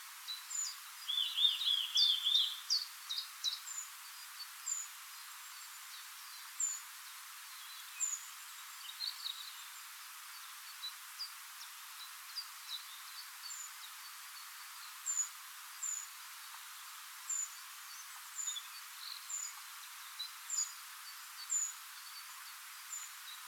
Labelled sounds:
European Robin (Erithacus rubecula)